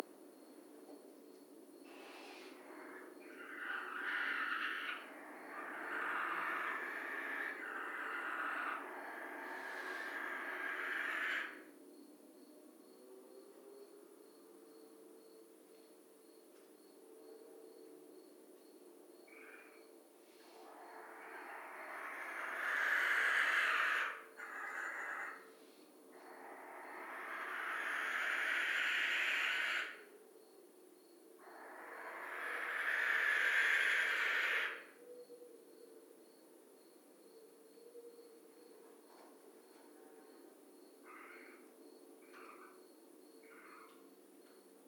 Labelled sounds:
Western Barn Owl (Tyto alba)
- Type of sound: call
- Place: Arrondissement de Saint-Jean-d'Angély (near Les Nouillers), Charente-Maritime, Nouvelle-Aquitaine, France
- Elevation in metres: 40
- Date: 2022-07-03 00:00
- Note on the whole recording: Piège à son dans un pigeonnier